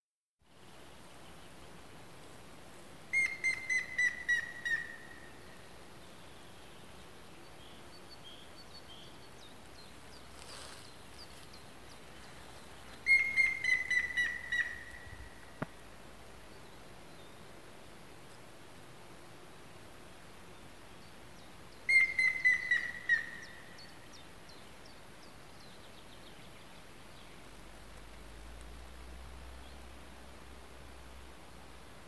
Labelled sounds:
Grey-headed Woodpecker (Picus canus)
- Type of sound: song
- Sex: male
- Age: adult
- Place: Gmina Przysucha, przysuski, mazowieckie, Poland
- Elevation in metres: 320
- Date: 2020-04-22 18:30